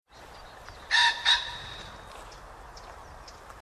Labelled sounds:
Common Pheasant (Phasianus colchicus)
- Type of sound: call
- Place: Genneper Parken, Eindhoven, Noord-Brabant, Netherlands
- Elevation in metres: 20
- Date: 2019-04-19 09:37